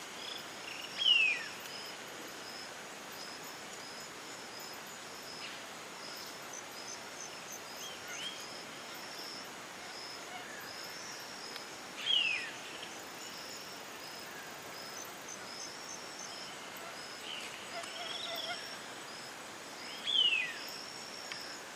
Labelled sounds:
Crane Hawk (Geranospiza caerulescens)
- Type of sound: song
- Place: Monte Alegre Rio Paranã-Comunidade Sucuri-Bocão, Brazil
- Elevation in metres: 340
- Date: 2023-03-24 17:55